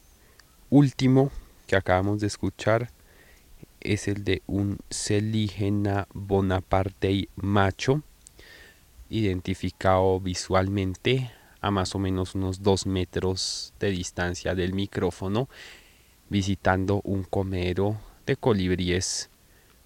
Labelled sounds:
Golden-bellied Starfrontlet (Coeligena bonapartei)
- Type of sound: mechanical